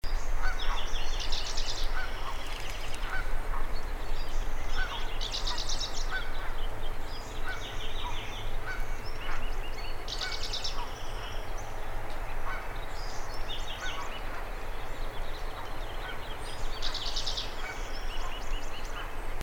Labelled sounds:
Spotted Towhee (Pipilo maculatus)
- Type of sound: Recorded on a Marantz PMD661 recorder using a Sennheiser ME66 microphone. playback-used:no